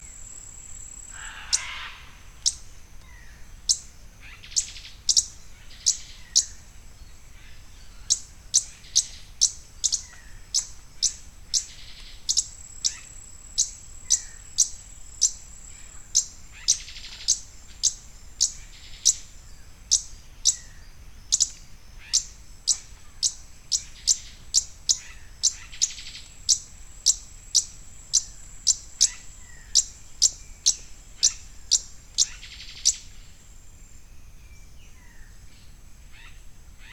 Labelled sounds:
Plain-throated Antwren (Isleria hauxwelli)
- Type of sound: call
- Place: Carajás, Salobo area, Pará, Brazil
- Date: 2005-01-19 11:30
- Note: ID certainty 100%. (Archiv. tape 356 side A track 19 seq. A)